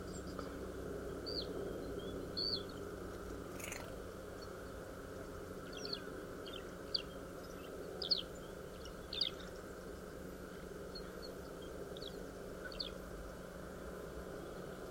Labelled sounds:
Eurasian Skylark (Alauda arvensis)
- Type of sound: flight call
- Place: Hyères, Var, Provence-Alpes-Côte d'Azur, France
- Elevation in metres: 0
- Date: 2017-11-03 09:30